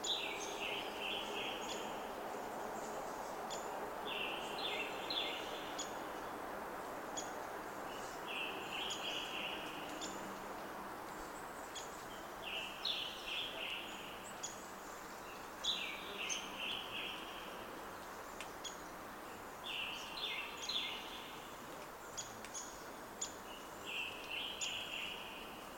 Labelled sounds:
Western Tanager (Piranga ludoviciana)
- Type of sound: song